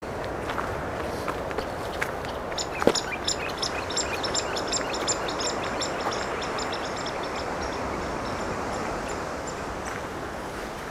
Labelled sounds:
Groove-billed Ani (Crotophaga sulcirostris)
- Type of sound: call
- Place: riparian zone route 254, Costa Rica
- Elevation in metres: 60
- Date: 2017-01-21 08:00